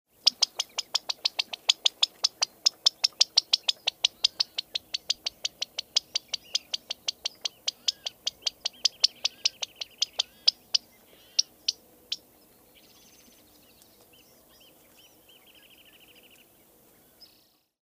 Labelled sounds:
California Quail (Callipepla californica)
- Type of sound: call
- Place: Proctor Valley Rd, San Diego County, California, United States
- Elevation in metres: 170
- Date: 2020-04-27 06:35